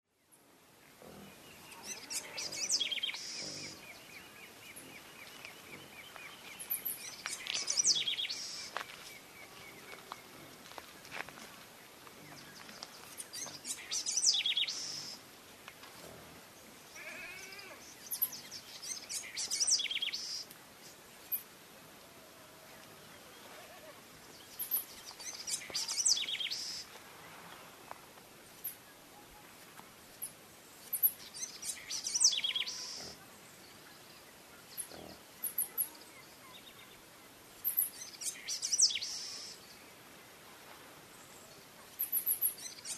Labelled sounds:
House Wren (Troglodytes aedon)
- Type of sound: song
- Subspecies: albicans
- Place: Carretera Nueva Fátima - Portachuelo, Sozoranga, Loja, Ecuador
- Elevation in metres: 1600
- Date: 2011-08-25 09:00